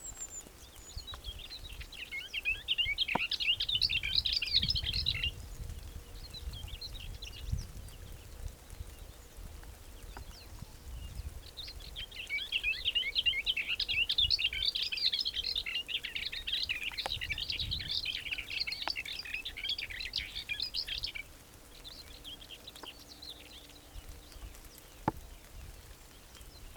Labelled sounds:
Booted Warbler (Iduna caligata)
- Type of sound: song